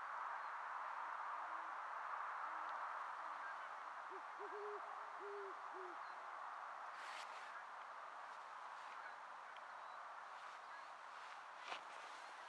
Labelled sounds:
Great Horned Owl (Bubo virginianus)
- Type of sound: song